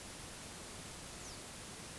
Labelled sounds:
Common Reed Bunting (Emberiza schoeniclus)
- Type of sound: nocturnal flight call
- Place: Arrondissement d'Angers (near Cantenay-Épinard), Maine-et-Loire, Pays de la Loire, France
- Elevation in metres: 20
- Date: 2023-09-01 21:52